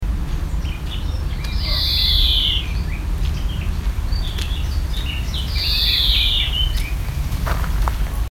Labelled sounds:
European Greenfinch (Chloris chloris)
- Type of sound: call
- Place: Prague, Hlavní město Praha, Hlavní město Praha, Czech Republic
- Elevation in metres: 340
- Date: 2019-06-19 21:00
- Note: Call at 0:1 and 0:5